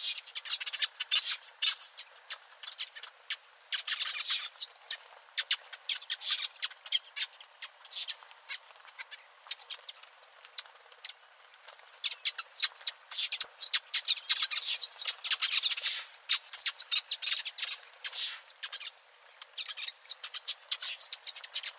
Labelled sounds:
Black-headed Weaver (Ploceus melanocephalus)